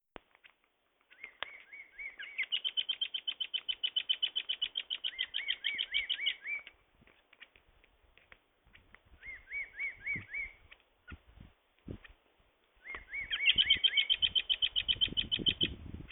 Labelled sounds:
Black-breasted Parrotbill (Paradoxornis flavirostris)
- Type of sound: call, song
- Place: Dibru Saikhowa National Park, Assam, India
- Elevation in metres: 120
- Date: 2007-12-23 13:00